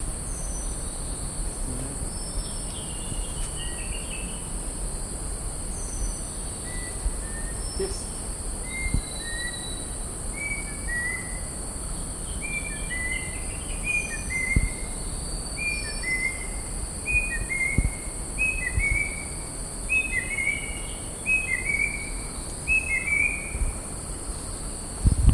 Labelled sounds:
Brush Cuckoo (Cacomantis variolosus)
- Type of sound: call
- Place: Java, Cibodas NP, between the waterfall and Botanic Gardens, Indonesia
- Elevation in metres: 1400
- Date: 2023-04-03 07:23